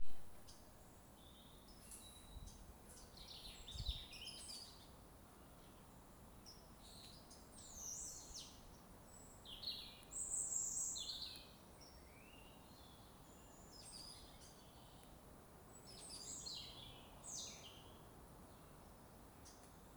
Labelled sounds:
European Robin (Erithacus rubecula)
- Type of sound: song
- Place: Costa (near Guimarães), Guimarães, Braga, Portugal
- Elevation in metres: 280
- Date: 2021-10-14 18:30